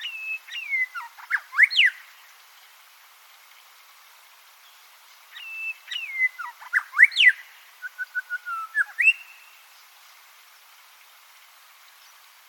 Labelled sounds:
Grey Shrikethrush (Colluricincla harmonica)
- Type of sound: song